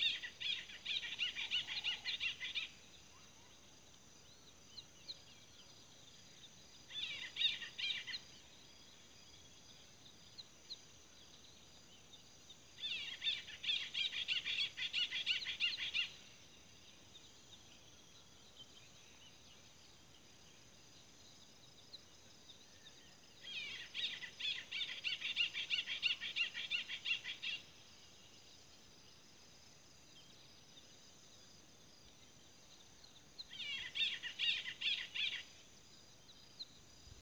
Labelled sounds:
Black-lored Babbler (Turdoides sharpei)
- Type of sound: call